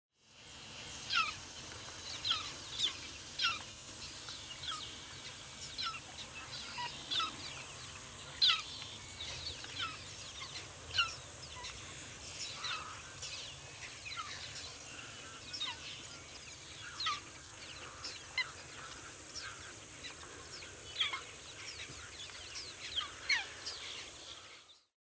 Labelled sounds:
Purple Gallinule (Porphyrio martinica)
- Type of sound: call
- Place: Orlando Wetlands, Christmas, Orange County, Florida, United States
- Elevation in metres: 0
- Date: 2013-07-18 08:51